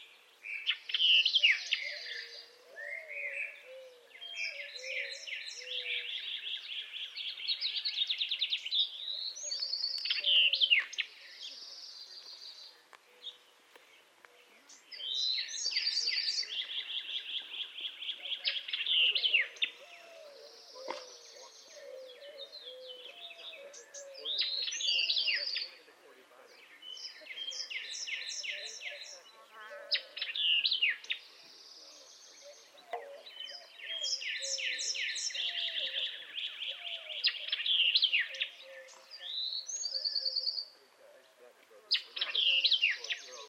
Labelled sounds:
White-eyed Vireo (Vireo griseus)
- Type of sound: song